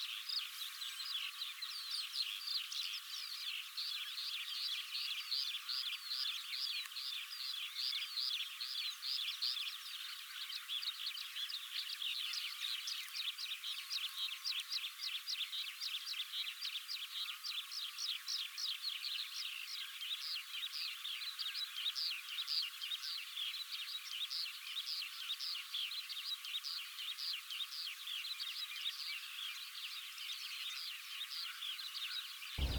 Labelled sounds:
Oriental Skylark (Alauda gulgula)
- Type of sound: song